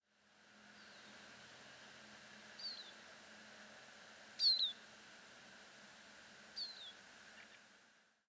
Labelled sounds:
Eurasian Siskin (Spinus spinus)
- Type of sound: flight call
- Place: Tychy Hetmańska (near Tychy), Tychy, śląskie, Poland
- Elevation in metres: 260
- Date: 2019-11-11 06:41